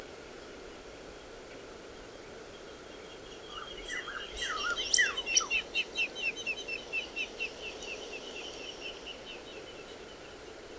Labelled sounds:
Common Shelduck (Tadorna tadorna)
- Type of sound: flight call
- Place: Hyères, Var, Provence-Alpes-Côte d'Azur, France
- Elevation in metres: 0
- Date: 2020-04-02 18:10